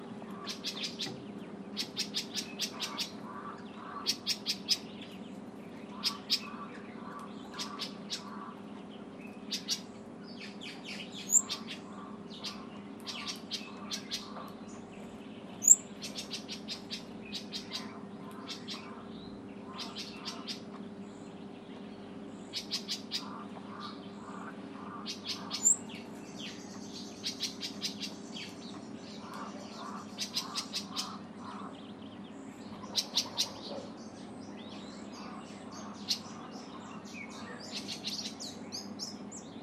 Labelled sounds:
Greater Double-collared Sunbird (Cinnyris afer)
- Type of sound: call
- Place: Grahamstown, Western District, Eastern Cape, South Africa
- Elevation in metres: 600
- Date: 2017-01-14 07:30
- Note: Bird gleaning insects on the end of leaves near some nectar rich flowers that it often visits early in the morning in summer